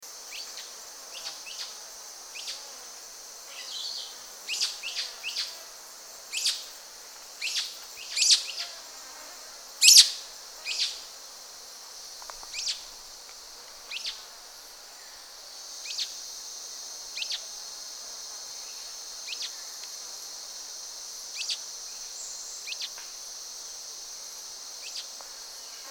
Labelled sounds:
White-bellied Cuckooshrike (Coracina papuensis)
- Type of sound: call
- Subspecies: elegans
- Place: Mt Austen, Guadalcanal, Solomon Islands
- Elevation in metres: 300
- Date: 2015-09-20 09:22